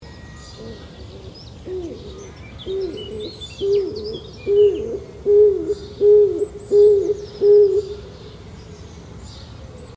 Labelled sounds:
Stock Dove (Columba oenas)
- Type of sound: song
- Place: Driel, Overbetuwe, Gelderland, Netherlands
- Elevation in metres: 10
- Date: 2020-04-26 08:00